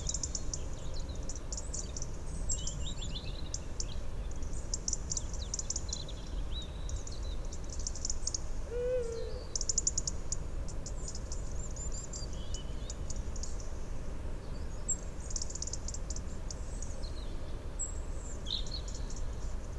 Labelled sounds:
Eurasian Eagle-Owl (Bubo bubo)
- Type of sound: song